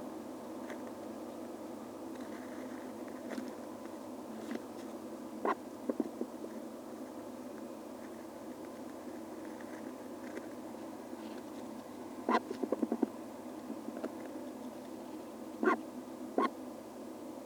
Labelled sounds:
Snow Petrel (Pagodroma nivea)
- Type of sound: call